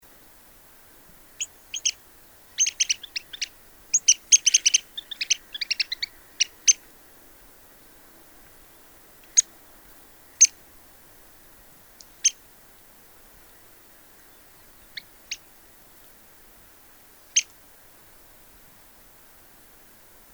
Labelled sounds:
Dark-faced Ground Tyrant (Muscisaxicola maclovianus)
- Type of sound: song?
- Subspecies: mentalis
- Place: Garibaldi Pass, Tierra del Fuego, Argentina
- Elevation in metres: 640
- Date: 2011-11-01 13:10
- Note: natural vocalization; song? from a pair of birds on the ground. While giving this vocalization they were facing each other and partially raising their wings - watching them later they acted as a pair, chasing away a third and fourth bird from the area